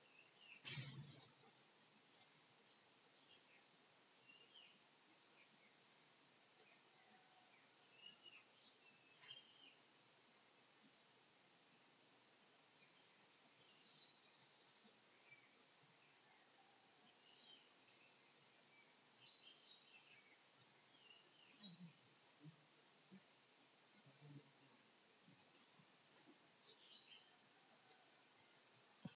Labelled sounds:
Red-whiskered Bulbul (Pycnonotus jocosus)